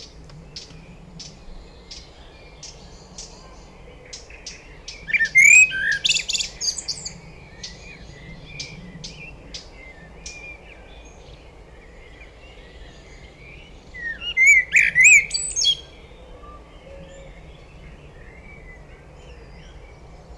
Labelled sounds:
Common Blackbird (Turdus merula)
- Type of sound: song